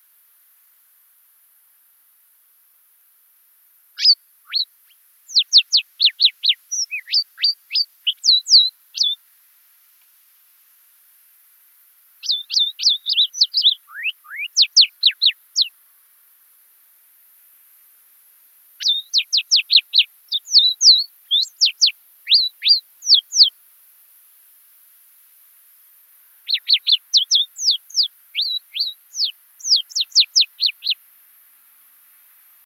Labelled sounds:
African Pied Wagtail (Motacilla aguimp)